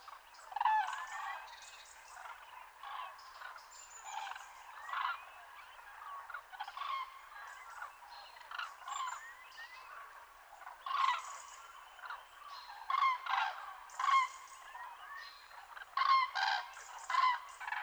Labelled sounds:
Common Crane (Grus grus)
- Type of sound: call